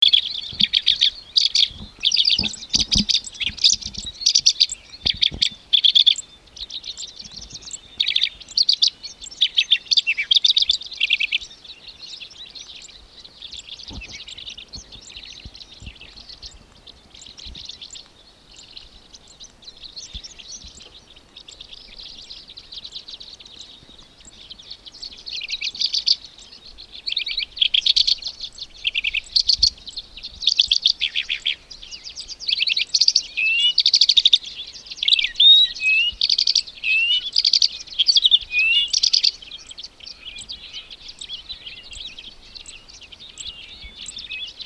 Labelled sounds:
Melodious Lark (Mirafra cheniana)
- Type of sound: imitation, song
- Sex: male
- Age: adult
- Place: Philippolis rd site 2, jagersfontein, Free State, South Africa
- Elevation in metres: 1500
- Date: 2021-12-20 08:00